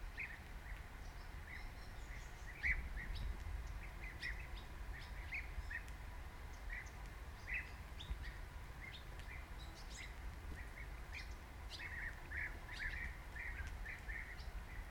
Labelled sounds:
European Bee-eater (Merops apiaster)
- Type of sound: flight call